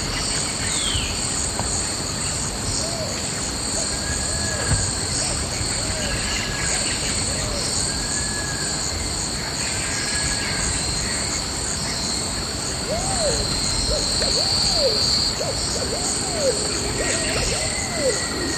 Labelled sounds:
Scaled Pigeon (Patagioenas speciosa)
- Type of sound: song